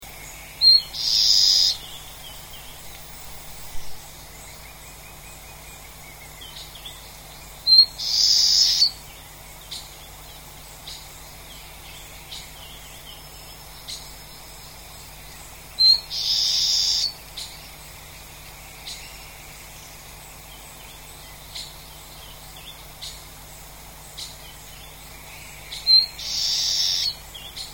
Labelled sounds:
Ochre-rumped Antbird (Drymophila ochropyga)
- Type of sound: song
- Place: Parque do Zizo, Sao Paulo State, Brazil
- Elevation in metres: 630
- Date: 2005-12-05 6:25
- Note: from large bamboo thicket